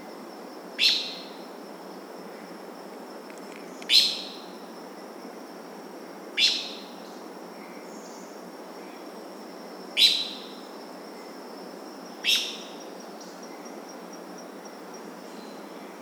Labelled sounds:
Pale-browed Treehunter (Cichlocolaptes leucophrus)
- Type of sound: call